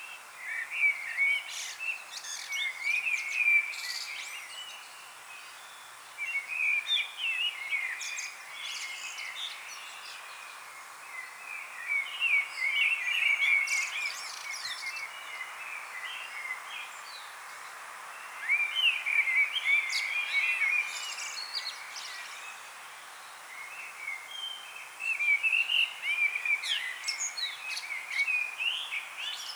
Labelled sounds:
Common Blackbird (Turdus merula)
- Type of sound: song